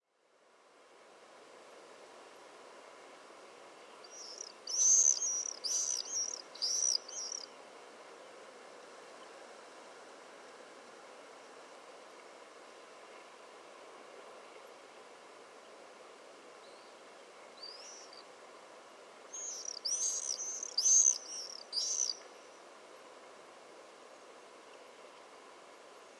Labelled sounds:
Common Swift (Apus apus)
- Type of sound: call
- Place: Landsort, Nynäshamn Municipality, Stockholms län, Sweden
- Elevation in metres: 10
- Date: 2022-07-25 04:30